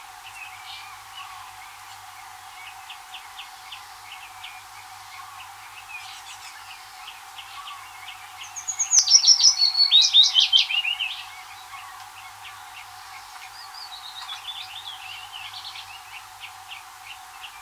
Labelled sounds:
Willow Warbler (Phylloscopus trochilus)
- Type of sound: song